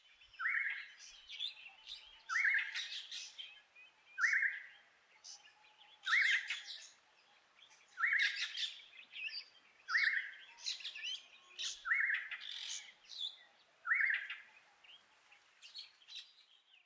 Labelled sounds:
Yellow-crowned Gonolek (Laniarius barbarus)
- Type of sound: song
- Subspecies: barbarus
- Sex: female, male
- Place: Guereo, Thiès, Senegal
- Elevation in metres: 5
- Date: 2016-03-19 07:00